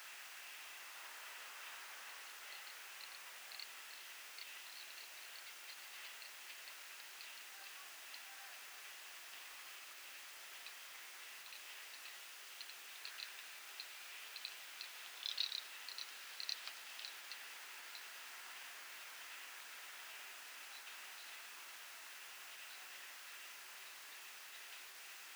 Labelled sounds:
Garganey (Spatula querquedula)
- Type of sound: nocturnal flight call
- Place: Plaça Vila VNG - Catalunya, Spain
- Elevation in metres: 20
- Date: 2024-03-20 03:20